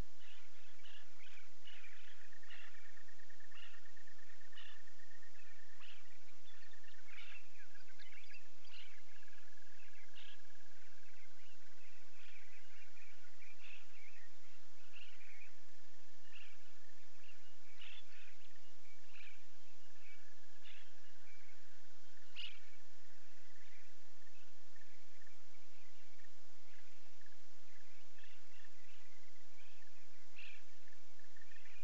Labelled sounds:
Princess Parrot (Polytelis alexandrae)